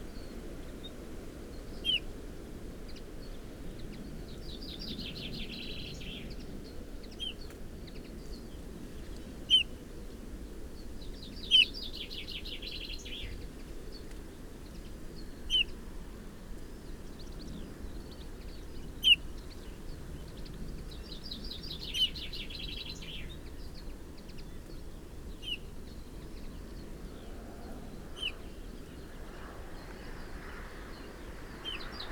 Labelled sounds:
Eurasian Bullfinch (Pyrrhula pyrrhula)
- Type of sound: call
- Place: Ryedale District (near Helperthorpe), North Yorkshire, England, United Kingdom
- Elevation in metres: 80
- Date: 2018-06-18 05:30